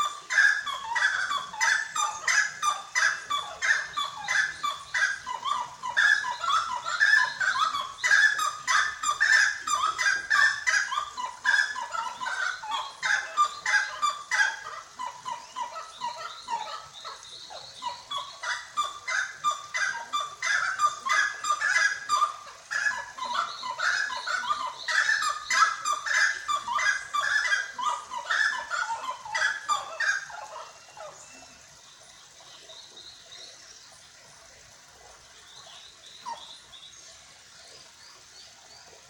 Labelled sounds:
Grey-cowled Wood Rail (Aramides cajaneus)
- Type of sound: song